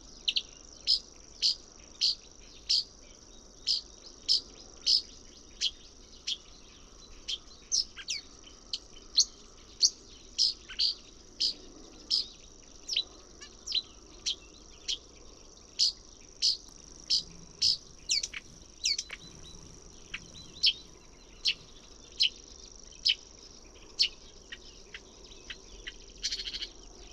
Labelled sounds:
Marsh Warbler (Acrocephalus palustris)